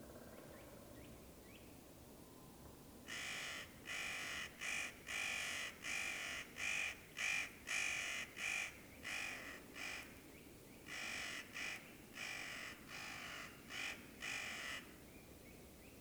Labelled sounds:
Spotted Nutcracker (Nucifraga caryocatactes)
- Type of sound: call
- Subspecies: caryocatactes
- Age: adult
- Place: Elkšņi, Elkšņu pagasts, Viesīte Municipality, Latvia
- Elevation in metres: 110
- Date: 2021-03-06 09:14